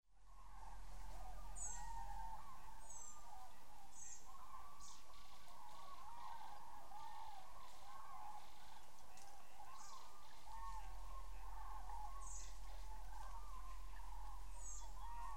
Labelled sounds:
Common Blackbird (Turdus merula)
- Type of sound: alarm call
- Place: Akcja Siemianowka Bird Ringing Station (near Siemianowka), Podlaskie Voivodeship, Poland
- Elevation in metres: 150
- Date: 2021-09-09 04:30